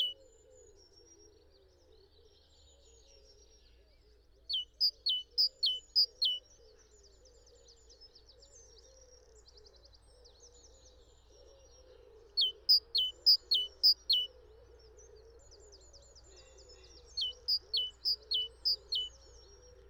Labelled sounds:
Great Tit (Parus major)
- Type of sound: song